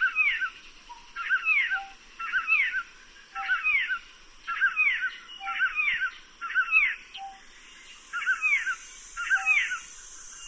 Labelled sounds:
Slender-billed Greenbul (Stelgidillas gracilirostris)
- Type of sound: call